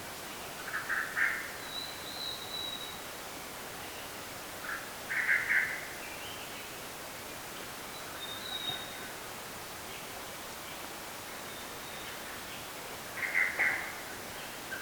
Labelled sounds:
Little Greenbul (Eurillas virens)
- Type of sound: song